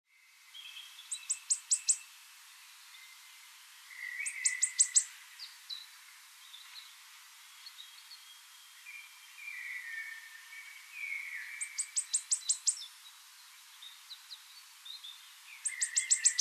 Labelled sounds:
Wood Warbler (Phylloscopus sibilatrix)
- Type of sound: song
- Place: Madonas novads, Vidzeme, Latvia
- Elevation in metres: 100
- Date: 2017-05-06 08:55
- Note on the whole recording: Recorded from webcam Lesser spotted eagle (Mazais erglis) 2, Madonas novads, Vidzeme, Latvia